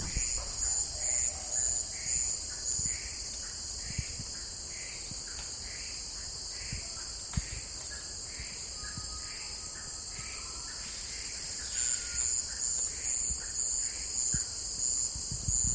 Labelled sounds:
Grey Antbird (Cercomacra cinerascens)
- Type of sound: song
- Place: Sani lodge, Napo, Ecuador
- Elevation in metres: 200
- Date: 2006-11-28 8:00
- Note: faint